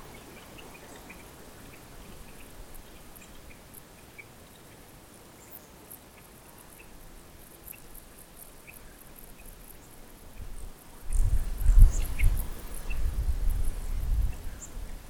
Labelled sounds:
Rock Partridge (Alectoris graeca)
- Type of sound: call
- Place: Trpejca, National Park Galichica, Macedonia
- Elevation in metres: 1800
- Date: 2017-07-19 08:30
- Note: small group of birds on the meadow in the mountain